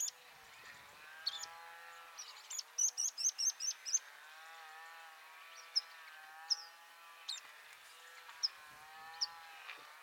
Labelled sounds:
Meadow Pipit (Anthus pratensis)